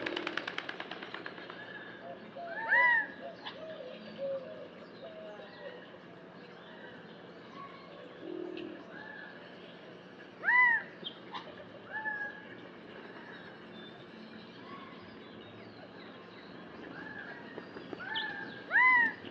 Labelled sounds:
Band-tailed Pigeon (Patagioenas fasciata)